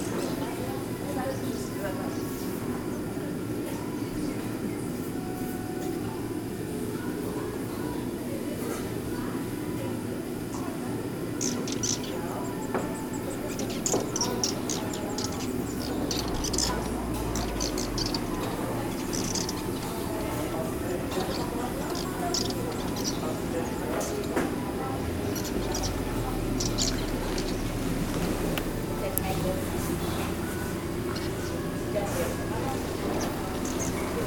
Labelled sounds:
Bornean Swiftlet (Collocalia dodgei)
- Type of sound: call